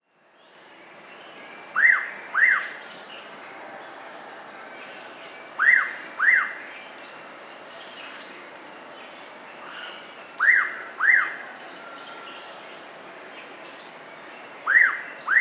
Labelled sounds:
Hooded Pitta (Pitta sordida)
- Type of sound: song
- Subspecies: palawanensis
- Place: Irawan Eco Park, Puerto Princesa, Palawan, MIMAROPA, Philippines
- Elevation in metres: 90
- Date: 2024-03-19 07:12